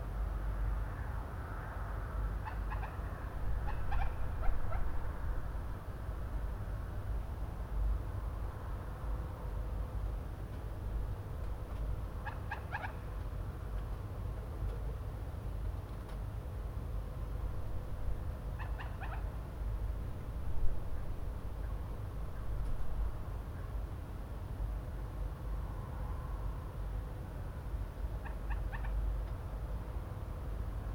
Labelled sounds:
Common Moorhen (Gallinula chloropus)
- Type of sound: nocturnal flight call
- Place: Bodegraven, Bodegraven-Reeuwijk, Zuid-Holland, Netherlands
- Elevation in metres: 0
- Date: 2020-03-20 3:03